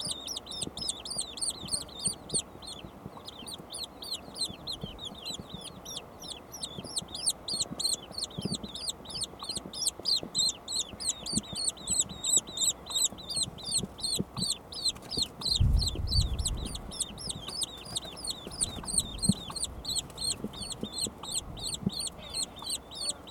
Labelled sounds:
European Storm Petrel (Hydrobates pelagicus)